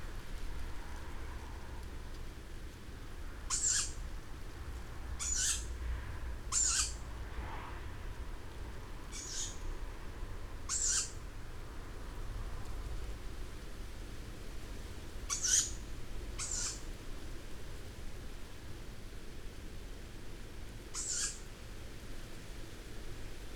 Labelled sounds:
Tawny Owl (Strix aluco)
- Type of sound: call